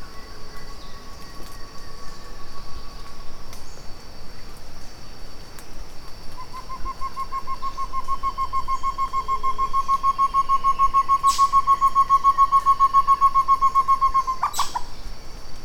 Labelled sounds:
Short-tailed Antthrush (Chamaeza campanisona)
- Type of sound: song